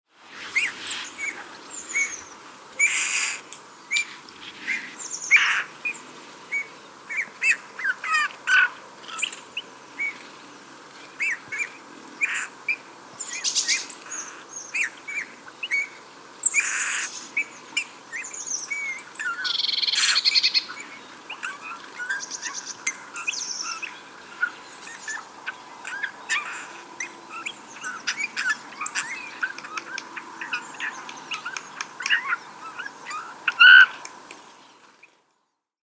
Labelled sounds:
Eurasian Bullfinch (Pyrrhula pyrrhula)
- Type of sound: song
- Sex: male
- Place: Høsbjør, Ringsaker, County of Hedmark, Norway
- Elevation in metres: 150
- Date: 2020-02-08 10:24